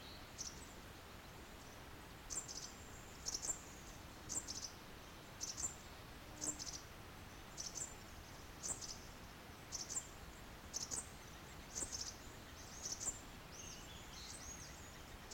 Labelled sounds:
Lesser Violetear (Colibri cyanotus)
- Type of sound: song